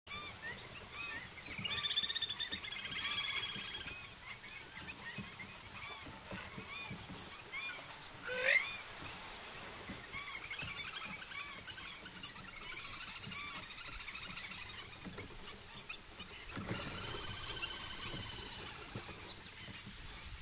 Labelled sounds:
Little Grebe (Tachybaptus ruficollis)
- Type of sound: song
- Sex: female, male
- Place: brazo del este, sevilla, andalucía, Spain
- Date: 2016-01-22